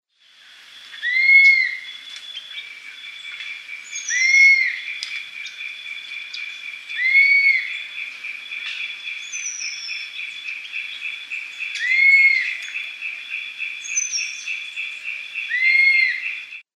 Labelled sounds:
Dusky-capped Flycatcher (Myiarchus tuberculifer)
- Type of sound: call
- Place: Finca Monteverde at Olinda II, Merida, Venezuela
- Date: 2000-07-26 09:00
- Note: ID certainty 100%. (Archiv. tape 113 side A track 1 seq. A)